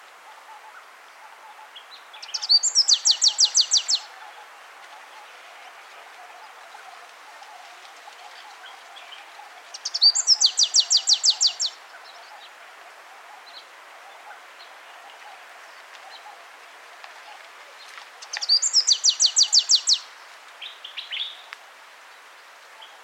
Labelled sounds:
Variable Sunbird (Cinnyris venustus)
- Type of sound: song
- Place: Kataba1 (near Diannah), Bignona, Région de Ziguinchor, Senegal
- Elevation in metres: 10
- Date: 2023-02-07 08:30